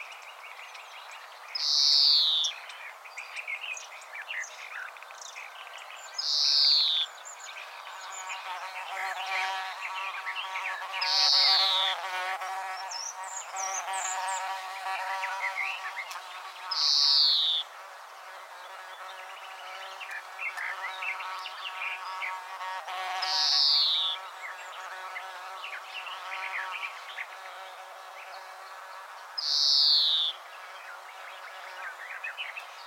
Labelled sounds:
European Greenfinch (Chloris chloris)
- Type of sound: song